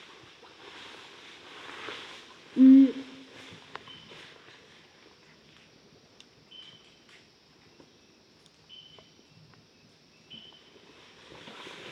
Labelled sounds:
Vermiculated Fishing Owl (Scotopelia bouvieri)
- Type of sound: song